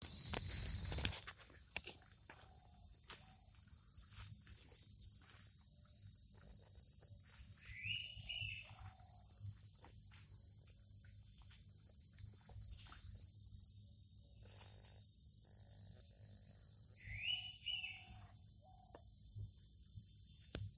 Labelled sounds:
Indian Pitta (Pitta brachyura)
- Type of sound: call
- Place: Bistupur, Bardhaman, West Bengal, India
- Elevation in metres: 90
- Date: 2017-05-10 8:40